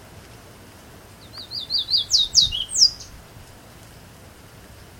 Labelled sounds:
Mangrove Warbler (Setophaga petechia)
- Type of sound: song
- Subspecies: bryanti
- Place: Southwest Cay, Guanaja, Honduras
- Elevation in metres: 0
- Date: 2017-03-20 12:30